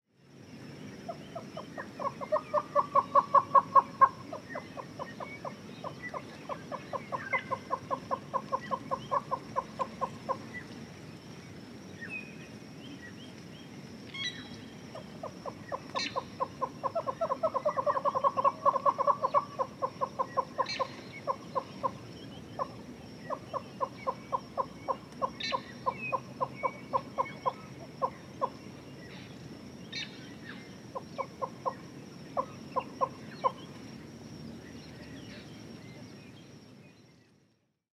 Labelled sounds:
Southern Yellow-billed Hornbill (Tockus leucomelas)
- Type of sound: duet, song
- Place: Manyeleti Game Reserve, South Africa
- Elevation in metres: 360
- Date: 2023-09-01 07:30